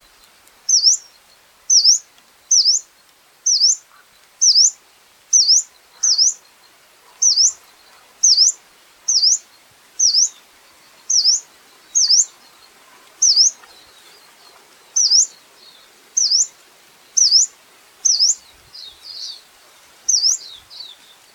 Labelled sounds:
Yellow-browed Warbler (Phylloscopus inornatus)
- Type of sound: call
- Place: Happy Island, Hebei, China
- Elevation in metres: 2
- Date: 2010-09-25